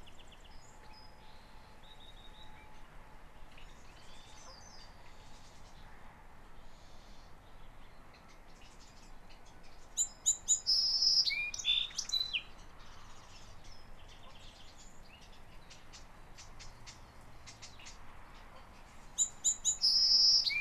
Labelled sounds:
Song Sparrow (Melospiza melodia)
- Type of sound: song